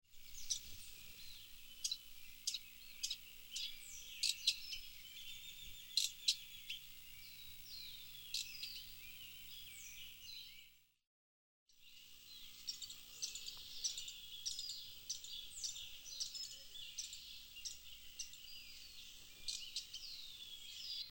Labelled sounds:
Rufous Sabrewing (Pampa rufa)
- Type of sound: song
- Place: Parque El Boqueron, El Salvador
- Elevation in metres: 1800
- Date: 2016-04-29 15:00